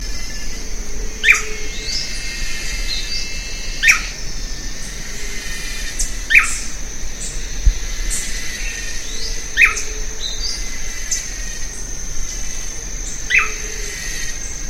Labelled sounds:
Blue Manakin (Chiroxiphia caudata)
- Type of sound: song
- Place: Estação Ecológica Mata Preta, Abelardo Luz, Santa Catarina, Brazil
- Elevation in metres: 950
- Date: 2014-02-03 09:00